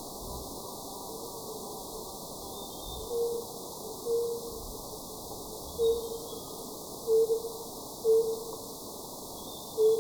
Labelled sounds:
Tambourine Dove (Turtur tympanistria)
- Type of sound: call